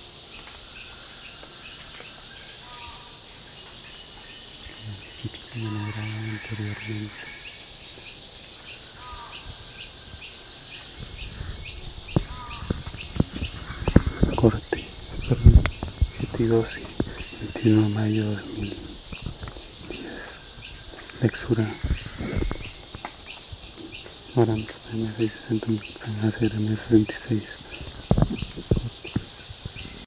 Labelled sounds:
Long-billed Hermit (Phaethornis longirostris)
- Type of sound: song